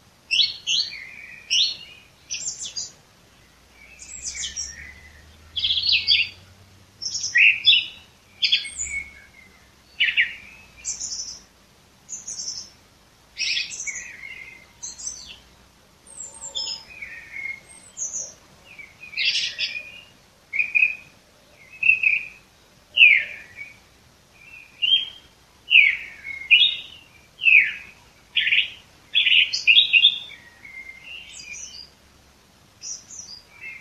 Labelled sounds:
Song Thrush (Turdus philomelos)